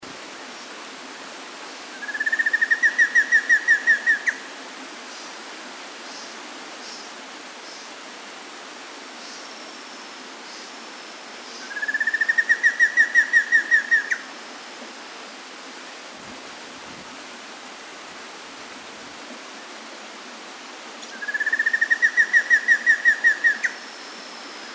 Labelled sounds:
Giant Antshrike (Batara cinerea)
- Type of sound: song
- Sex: male
- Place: Sao Francisco Xavier, SP, Brazil
- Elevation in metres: 1340
- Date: 1998-02-23 08:40
- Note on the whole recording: in light secondary growth with small trees (about 12m) and bamboo - 2 cuts, natural and after playback